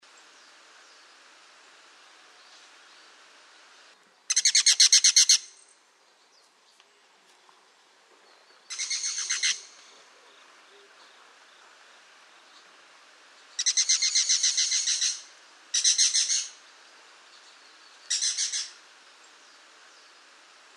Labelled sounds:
Chestnut-winged Cuckoo (Clamator coromandus)
- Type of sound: call, song
- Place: Dongzhai Nature Reserve, Henan Province, China
- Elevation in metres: 125
- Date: 2018-05-11 09:00